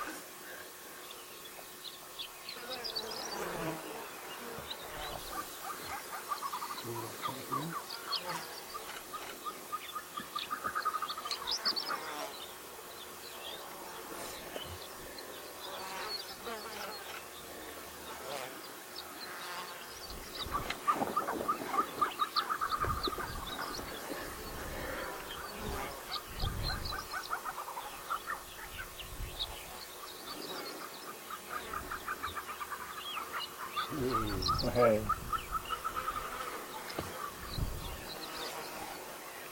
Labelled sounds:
Tibetan Snowcock (Tetraogallus tibetanus)